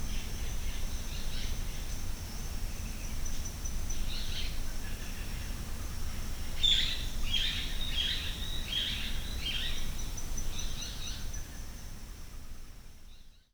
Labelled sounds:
Boat-billed Flycatcher (Megarynchus pitangua)